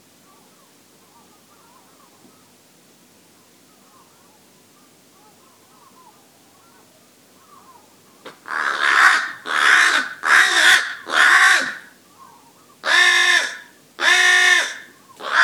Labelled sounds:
Carrion Crow (Corvus corone)
- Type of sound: call